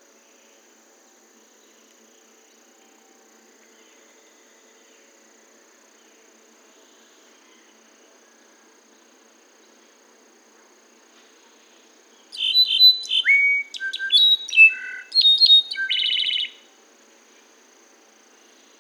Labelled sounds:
Slate-colored Solitaire (Myadestes unicolor)
- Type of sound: song